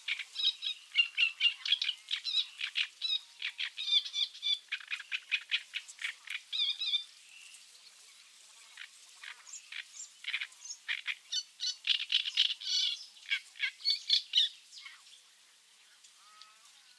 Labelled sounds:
Great Reed Warbler (Acrocephalus arundinaceus)
- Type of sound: song